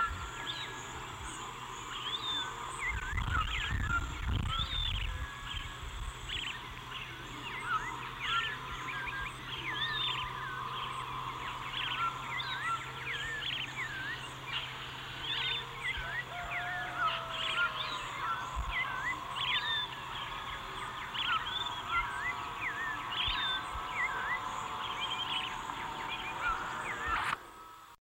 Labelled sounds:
White-throated Toucan (Ramphastos tucanus)
- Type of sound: song